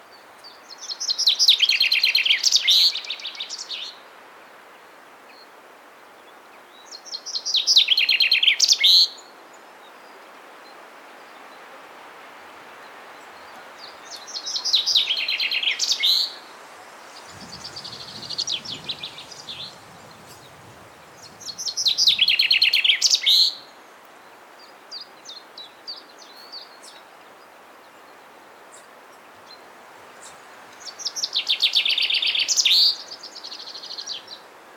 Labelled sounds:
Common Chaffinch (Fringilla coelebs)
- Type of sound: song
- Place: De Zoom - Kalmthoutse Heide (near Kalmthout), Antwerpen, Vlaanderen, Belgium
- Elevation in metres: 20
- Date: 2020-03-28 00:00